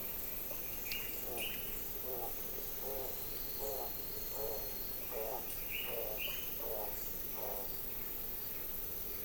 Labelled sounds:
Spot-billed Toucanet (Selenidera maculirostris)
- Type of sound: song
- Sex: female
- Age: adult
- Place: Jequié, Bahia, Brazil
- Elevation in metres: 900
- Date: 2023-02-03 13:52